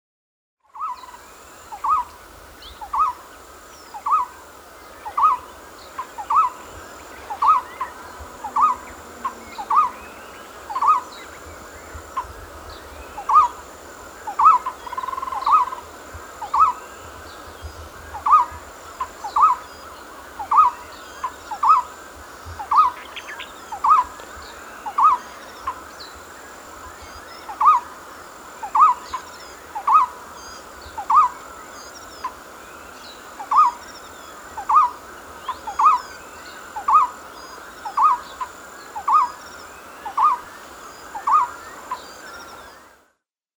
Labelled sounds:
Golden-throated Barbet (Psilopogon franklinii)
- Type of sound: song
- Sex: male
- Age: adult
- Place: near Nimshong, Trongsa, Bhutan
- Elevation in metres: 1150
- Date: 1994-05-07 16:00